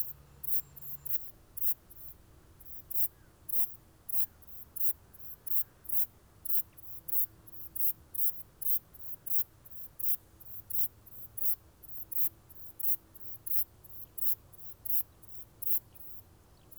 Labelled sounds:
Ephippiger diurnus
- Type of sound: calling song